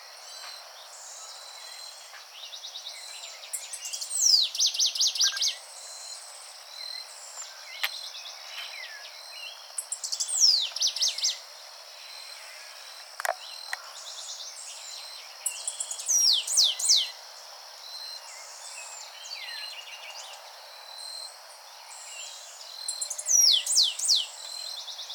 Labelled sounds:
Cabanis's Ground Sparrow (Melozone cabanisi)
- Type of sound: song